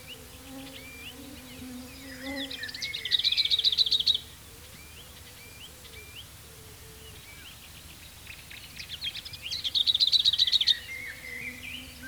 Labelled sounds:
Lesser Whitethroat (Curruca curruca)
- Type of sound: song